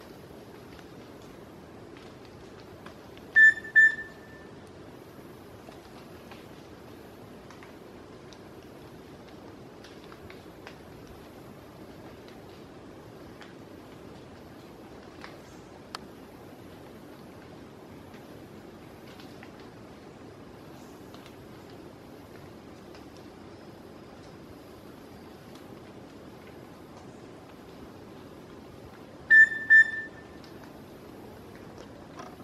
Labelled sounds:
Rufous-breasted Antthrush (Formicarius rufipectus)
- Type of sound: song
- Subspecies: thoracicus
- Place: Rio tortuga San Francisco, Putumayo, Colombia
- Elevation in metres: 1400
- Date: 2017-06-11 10:30
- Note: Heard in primary forest, close to the ground, behavior of (anthrush)